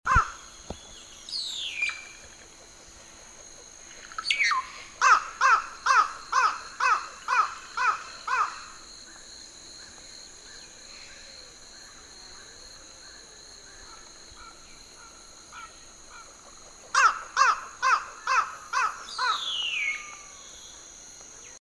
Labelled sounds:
Bismarck Crow (Corvus insularis)
- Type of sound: flight call
- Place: Kilu Ridge, Kimbe Bay, New Britain, Papua New Guinea
- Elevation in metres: 200
- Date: 2009-07-19 16:00
- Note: This taxon probably a good species: Island Crow